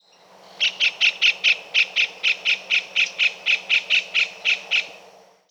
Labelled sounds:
White-throated Kingfisher (Halcyon smyrnensis)
- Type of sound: call
- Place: Yumurtalık Lagünleri Milli Parkı (Halep çamı ormanı), Adana, Turkey
- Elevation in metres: 0
- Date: 2020-12-13 13:45